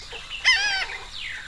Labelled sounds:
Large-billed Tern (Phaetusa simplex)
- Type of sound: call
- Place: Transpantaneira, Mato Grosso, Brazil
- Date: 2005-07-28 07:00
- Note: ID certainty 100%. (Archiv. tape 376 side B track 2 seq. C)